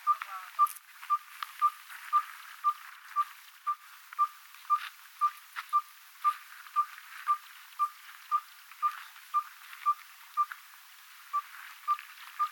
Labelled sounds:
Red-fronted Tinkerbird (Pogoniulus pusillus)
- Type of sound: call